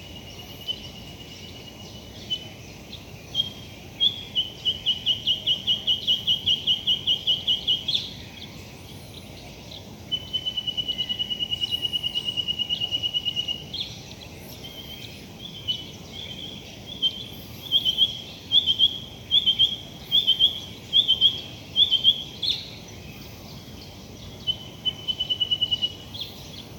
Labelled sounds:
White-throated Honeyeater (Melithreptus albogularis)
- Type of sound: dawn song